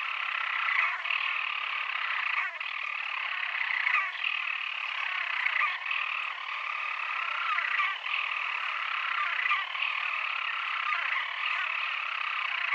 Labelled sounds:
European Storm Petrel (Hydrobates pelagicus)